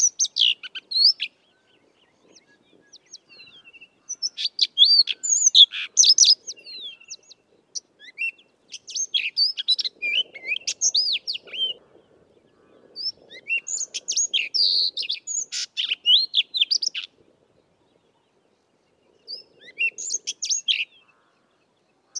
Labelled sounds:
Sabota Lark (Calendulauda sabota)